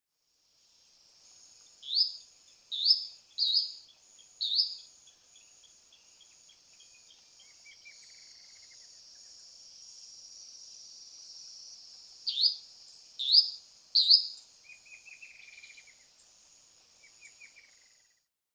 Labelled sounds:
Yellow-olive Flatbill (Tolmomyias sulphurescens)
- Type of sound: call, trisyllabic 'sueee' calls
- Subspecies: sulphurescens
- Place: Yacutinga Lodge, Andresito, Misiones, Argentina